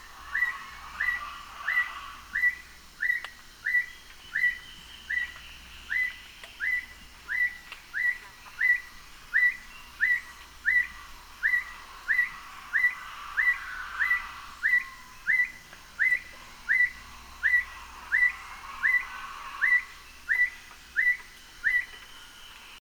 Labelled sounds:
Black Bushbird (Neoctantes niger)
- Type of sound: song